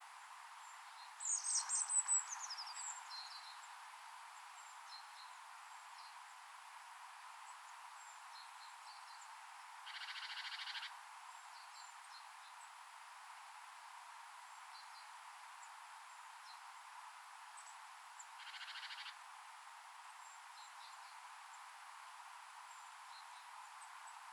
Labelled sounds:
Goldcrest (Regulus regulus)
- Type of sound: call, subsong
- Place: Siebentischwald, Augsburg, Bavarian Swabia, Bavaria, Germany
- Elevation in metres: 500
- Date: 2015-01-24 08:00
- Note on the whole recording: (male?) in mixed forest - sound was trapped - For all improvement suggestions of this Bird I would be obliged!